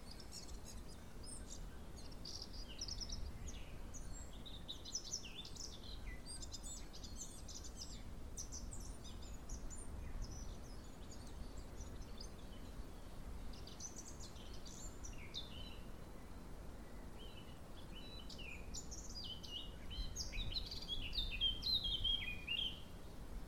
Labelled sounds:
Eurasian Blackcap (Sylvia atricapilla)
- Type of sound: song